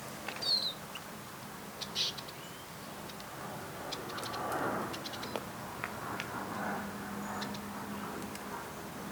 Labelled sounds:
Eurasian Siskin (Spinus spinus)
- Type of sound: call
- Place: Luz (near Luz (Luz de Tavira)), Tavira, Faro, Portugal
- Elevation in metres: 20
- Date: 2020-01-28 15:50